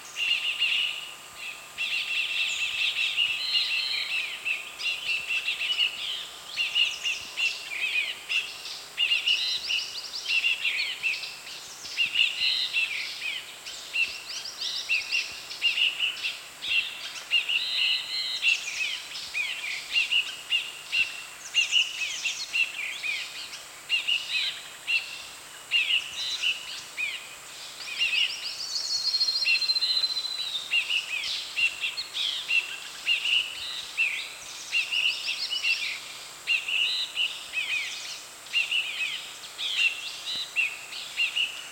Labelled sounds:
Cinereous Bulbul (Hemixos cinereus)
- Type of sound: call
- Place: Base of Old road to Fraser's Hill. The Gap, Pahang, Malaysia
- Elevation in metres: 900
- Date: 1982-10-27 08:00
- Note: A few birds, high up in trees, along road up to Bukit Fraser